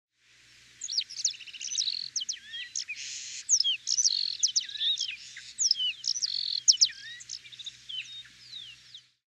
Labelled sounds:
Hellmayr's Pipit (Anthus hellmayri)
- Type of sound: song
- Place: El Infiernillo pass north of Tafi del Valle, Tucuman, Argentina
- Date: 2013-10-12 09:00